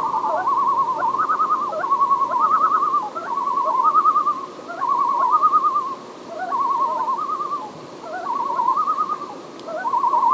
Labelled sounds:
Common Loon (Gavia immer)
- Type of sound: call